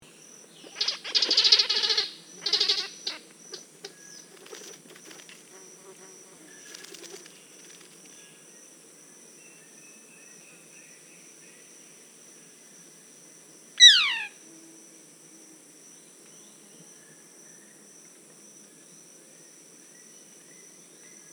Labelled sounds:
Rufous Twistwing (Cnipodectes superrufus)
- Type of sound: call
- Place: Oceania, Madre de Dios, Peru
- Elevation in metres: 250
- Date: 2009-10-30 10:00
- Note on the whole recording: In response to playback of XC 40219; response to playback of the wing noise was immediate and agressive. Wing noise followed by 'short' calls